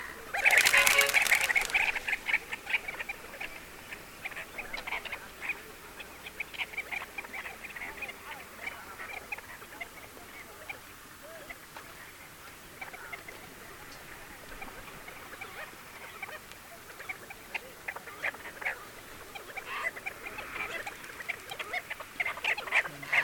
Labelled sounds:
Chestnut-bellied Sandgrouse (Pterocles exustus)
- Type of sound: call, flight call
- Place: Afar Zone 3, Afar between Awash and Dulecha, Ethiopia
- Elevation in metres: 900
- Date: 2019-10-24 08:30
- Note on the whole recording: Recorded with my ZOOM H5 Handy recorder. High Pass Filter applied with Audacity Hundred birds came t drink in a water puss at a construction site on the Awash to Dulecha dust road. Bird coming in in big groups and when they take off (Loud sounds in the recording from the wing flaps) next group came in to drink